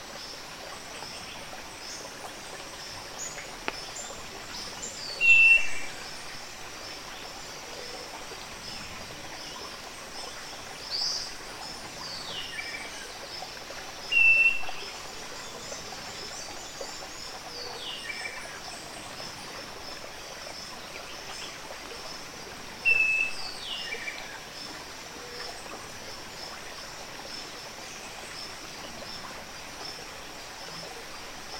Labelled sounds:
Southern Nightingale-Wren (Microcerculus marginatus)
- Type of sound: song